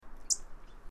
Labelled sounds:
Orange-crowned Warbler (Leiothlypis celata)
- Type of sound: call
- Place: Swan Lake, Victoria, Vancouver Island, BC, Canada
- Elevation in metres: 25
- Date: 2012-09-09 07:29